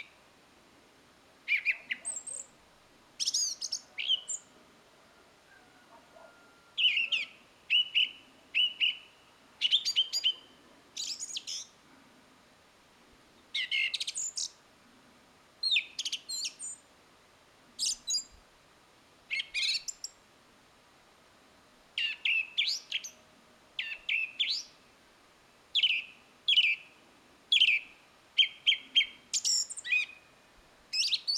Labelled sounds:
Song Thrush (Turdus philomelos)
- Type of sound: song